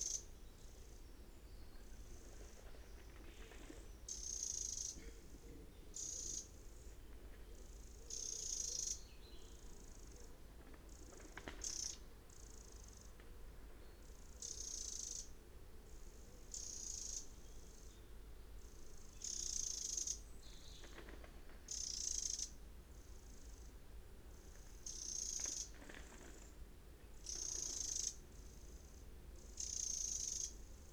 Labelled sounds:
Eurasian Wren (Troglodytes troglodytes)